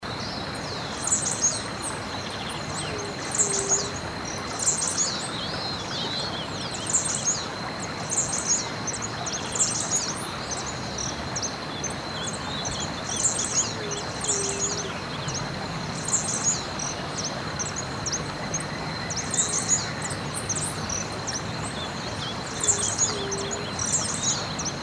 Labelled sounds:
Dull-colored Grassquit (Asemospiza obscura)
- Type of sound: song
- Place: Salta: Vaqueros, 12 km N Salta, Argentina
- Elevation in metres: 1285
- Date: 2015-01-31 07:05